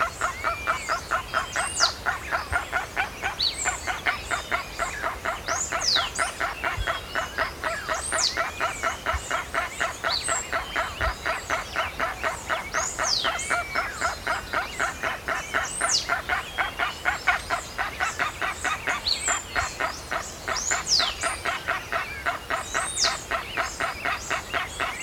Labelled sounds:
Andean Guan (Penelope montagnii)
- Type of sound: call